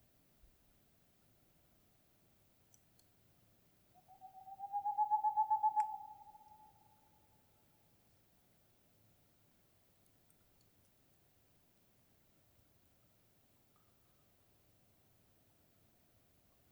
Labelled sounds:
Boreal Owl (Aegolius funereus)
- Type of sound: song